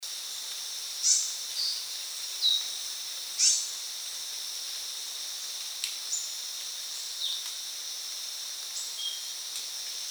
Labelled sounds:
Visayan Blue Fantail (Rhipidura samarensis)
- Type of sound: call
- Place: Trail to plateau, Samar National Park HQ, Eastern Visayas, Philippines
- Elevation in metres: 260
- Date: 2020-02-20 12:48